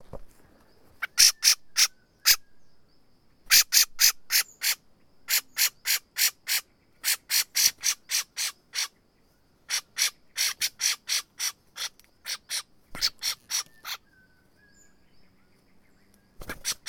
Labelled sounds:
Pale-breasted Thrush (Turdus leucomelas)
- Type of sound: distress call
- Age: juvenile
- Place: Finca La Garantía, Vereda Brisas del Tonce, Chameza, Casanare, Colombia
- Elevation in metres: 1800
- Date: 2015-04-09 12:40
- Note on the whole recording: Calls of a inmature bird catched in mist net. ID accurancy: 100%. Habitat: Low montane second growth forest. Distance to mic: 1 m. Tascam DR-100MKII Reference: 150409_0028